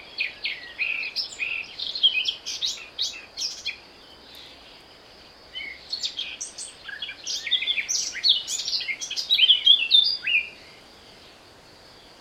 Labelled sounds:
Eurasian Blackcap (Sylvia atricapilla)
- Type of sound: song